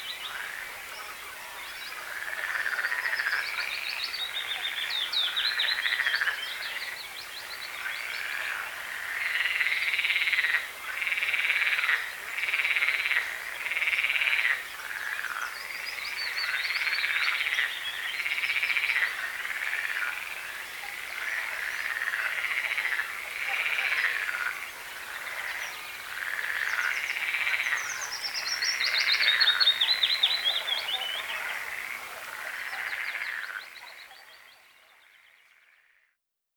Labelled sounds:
Pool Frog (Pelophylax lessonae)
- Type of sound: advertisement call